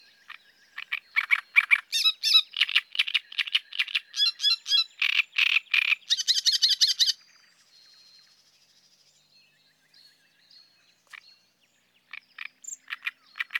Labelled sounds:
Great Reed Warbler (Acrocephalus arundinaceus)
- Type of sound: song
- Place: Hässlö, Västerås, Sweden
- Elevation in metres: 10
- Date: 2015-05-21 03:32